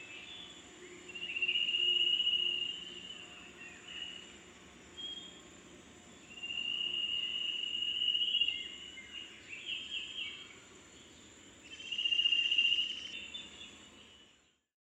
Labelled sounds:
Little Bronze Cuckoo (Chrysococcyx minutillus)
- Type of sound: song